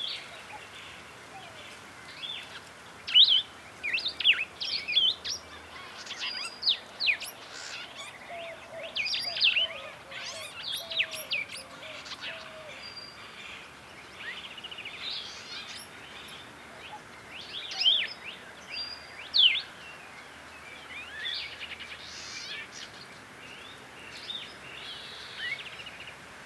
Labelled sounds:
Blue-headed Vireo (Vireo solitarius)